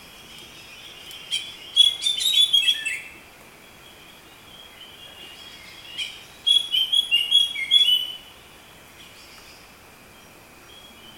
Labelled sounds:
Visayan Bulbul (Hypsipetes guimarasensis)